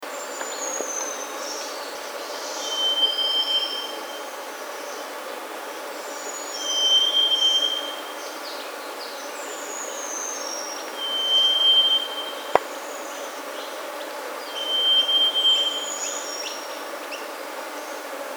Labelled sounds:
Green Cochoa (Cochoa viridis)
- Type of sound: song
- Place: Mishmi, rd up to Muyudia c1500-1700m, Arunachal Pradesh, India
- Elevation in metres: 1500
- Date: 2013-04-09 15:45